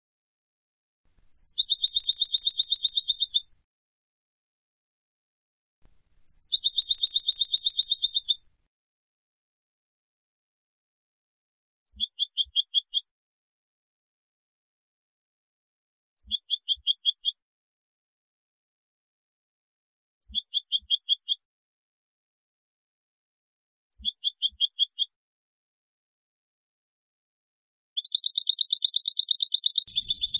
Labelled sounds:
European Goldfinch (Carduelis carduelis)
- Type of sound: song
- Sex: male
- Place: Tuzla, İstanbul, Turkey
- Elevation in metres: 130
- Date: 2017-03-07 08:00